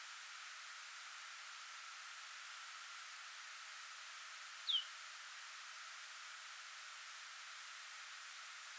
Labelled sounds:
Snow Bunting (Plectrophenax nivalis)
- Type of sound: call, flight call, nocturnal flight call
- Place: Uppsala, Sweden
- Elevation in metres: 10
- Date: 2022-03-16 02:06